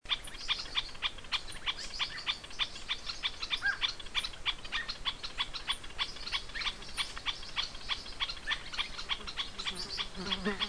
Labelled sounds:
Bahia Spinetail (Synallaxis cinerea)
- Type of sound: call
- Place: Balbina forest, Bandeira, MG, Brazil
- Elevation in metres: 700
- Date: 2010-06-22